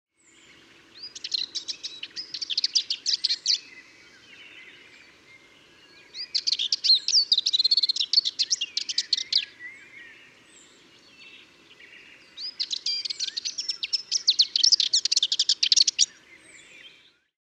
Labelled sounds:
Eastern Subalpine Warbler (Curruca cantillans)
- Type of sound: song
- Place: Le Chaffaut-Saint-Jurson, Alpes-de-Haute-Provence, Provence-Alpes-Côte d'Azur, France
- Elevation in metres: 550
- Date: 2011-05-16